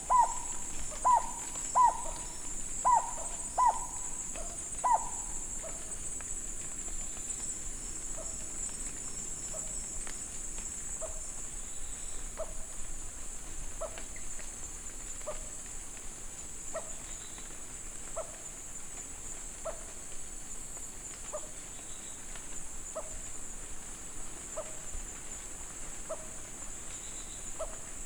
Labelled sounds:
Palau Owl (Otus podarginus)
- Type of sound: song